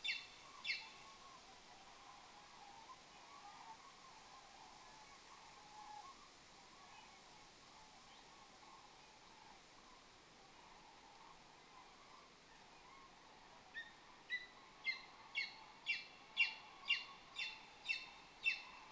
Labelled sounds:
Greater Spotted Eagle (Clanga clanga)